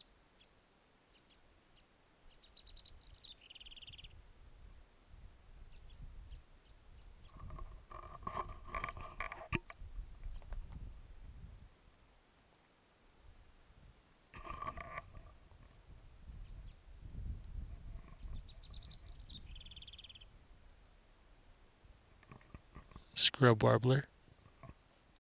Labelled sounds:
Streaked Scrub Warbler (Scotocerca inquieta)
- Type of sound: song